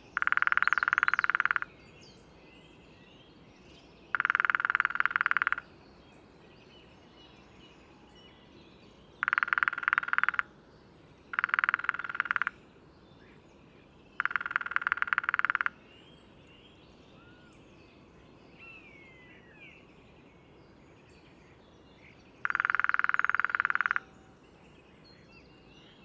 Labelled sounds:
Lesser Spotted Woodpecker (Dryobates minor)
- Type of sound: drumming